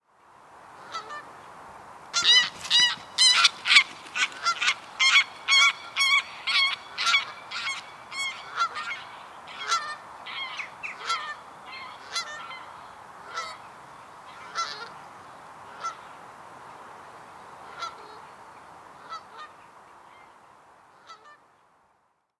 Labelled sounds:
Greylag Goose (Anser anser)
- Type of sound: call, flight call
- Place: Coombe Country park, Coventry, Warwickshire, England, United Kingdom
- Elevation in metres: 80
- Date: 2021-03-17 16:39